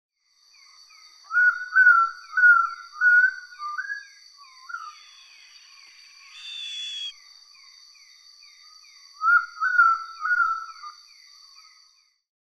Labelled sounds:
Oriental Bay Owl (Phodilus badius)
- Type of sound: song
- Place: Lower Kinabatangan River, Sabah, Borneo, Malaysia
- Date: 2017-02-13 19:30